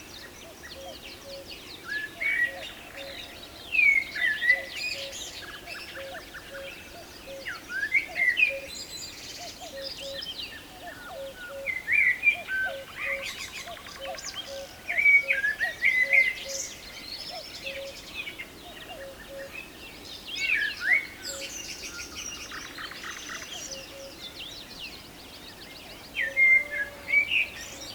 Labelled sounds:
Common Blackbird (Turdus merula)
- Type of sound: song